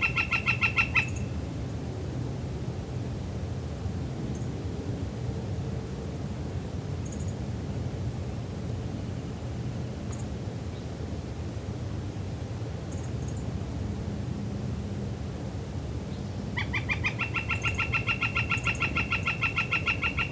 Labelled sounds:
Northern Flicker (Colaptes auratus)
- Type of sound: call